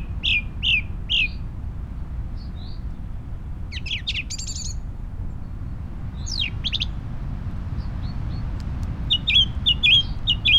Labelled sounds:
Song Thrush (Turdus philomelos)
- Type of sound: song